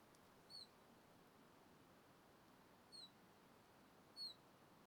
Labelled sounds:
Common Chiffchaff (Phylloscopus collybita)
- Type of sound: call
- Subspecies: tristis
- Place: Újezd, Zlín, Zlínský kraj, Czech Republic
- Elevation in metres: 420
- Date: 2020-10-24 17:30